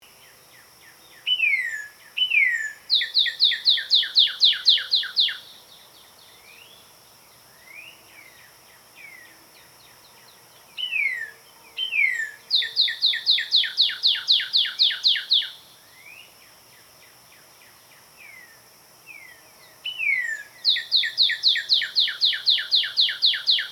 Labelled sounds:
Northern Cardinal (Cardinalis cardinalis)
- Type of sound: song
- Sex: male
- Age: adult
- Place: Shields Township (near Lake Bluff), Lake County, Illinois, United States
- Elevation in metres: 220
- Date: 2021-07-25 05:00
- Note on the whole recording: About 15m away in suburban neighborhood